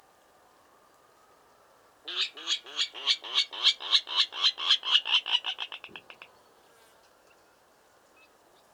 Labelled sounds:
Virginia Rail (Rallus limicola)
- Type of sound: song
- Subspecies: friedmanni
- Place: Mexico City, Federal District, laguna de San Gregorio Atpulco, Mexico
- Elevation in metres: 2200
- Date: 2022-01-17 13:30